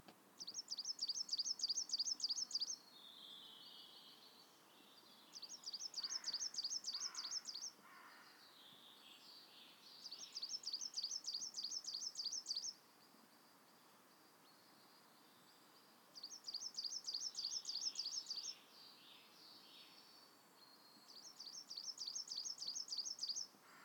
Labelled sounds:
Coal Tit (Periparus ater)
- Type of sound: song
- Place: Änjansdalen, Sifferbo, Gagnef, Sweden
- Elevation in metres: 160
- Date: 2014-05-18 10:13